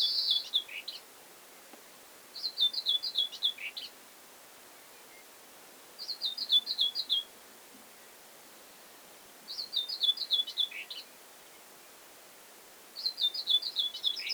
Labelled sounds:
Common Whitethroat (Curruca communis)
- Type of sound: song